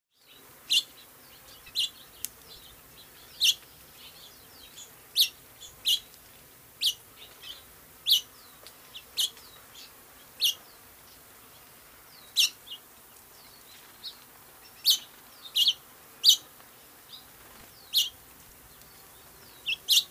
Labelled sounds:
House Finch (Haemorhous mexicanus)
- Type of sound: call, flight call
- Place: Otay Mountain, near Dulzura, San Diego County, California, United States
- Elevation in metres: 1000
- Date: 2020-06-17 09:59